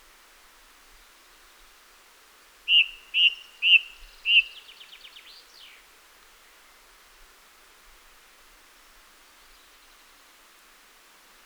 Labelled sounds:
Ring Ouzel (Turdus torquatus)
- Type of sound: song